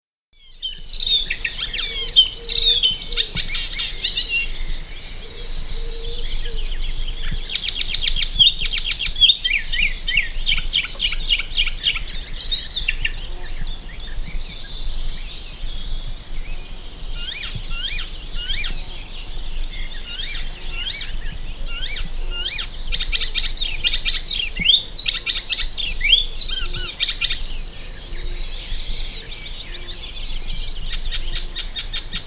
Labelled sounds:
Icterine Warbler (Hippolais icterina)
- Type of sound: song
- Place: Borgholm, Kalmar County, Sweden
- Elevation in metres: 15
- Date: 2013-06-09 06:30